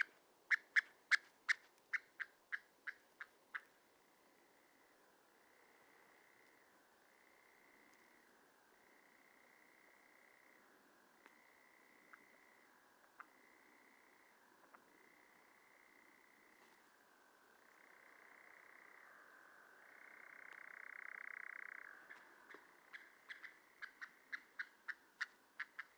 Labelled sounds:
European Nightjar (Caprimulgus europaeus)
- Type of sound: alarm call